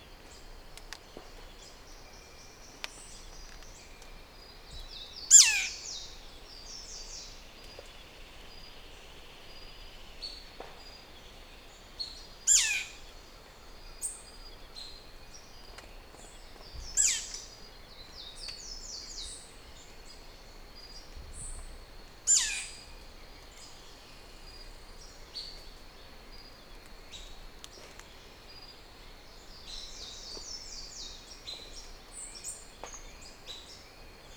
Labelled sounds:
Black-throated Grosbeak (Saltator fuliginosus)
- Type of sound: call